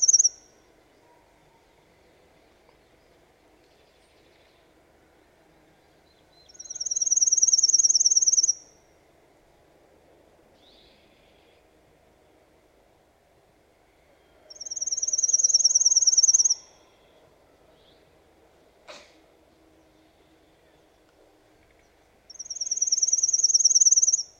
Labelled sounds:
Pale-legged Leaf Warbler (Phylloscopus tenellipes)
- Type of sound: song